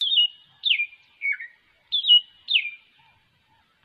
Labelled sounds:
Spotted Palm Thrush (Cichladusa guttata)
- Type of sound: song
- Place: Kuku, Loitokitok, near kuku mix secondary school, Kenya
- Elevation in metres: 1500
- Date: 2020-08-13 12:18